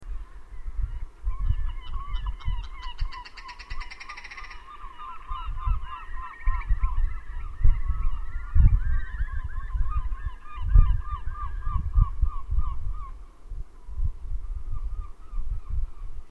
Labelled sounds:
Willow Ptarmigan (Lagopus lagopus)
- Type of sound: song
- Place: Straumsbukta, Norway
- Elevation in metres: 16
- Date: 2009-04-25 23:00